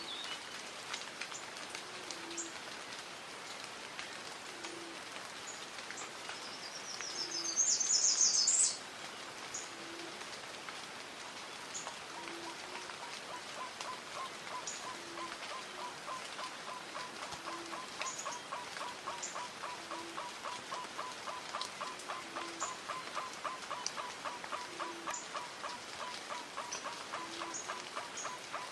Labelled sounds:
Bearded Guan (Penelope barbata)
- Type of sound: alarm call